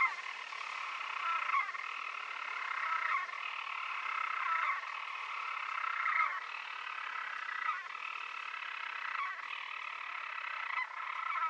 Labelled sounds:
European Storm Petrel (Hydrobates pelagicus)